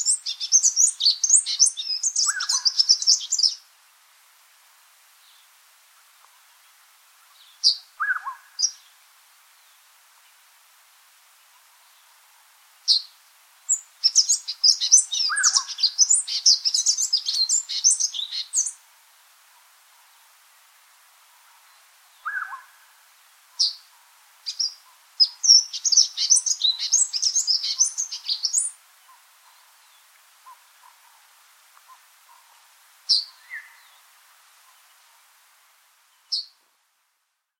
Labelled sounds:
Greater Double-collared Sunbird (Cinnyris afer)
- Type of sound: song